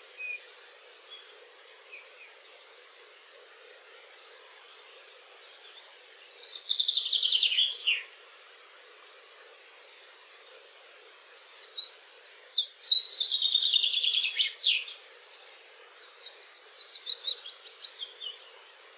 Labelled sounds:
Common Chaffinch (Fringilla coelebs)